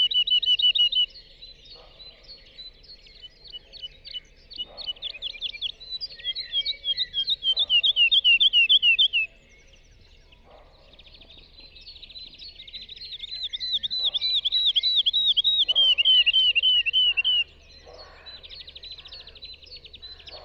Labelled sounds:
Woodlark (Lullula arborea)
- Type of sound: song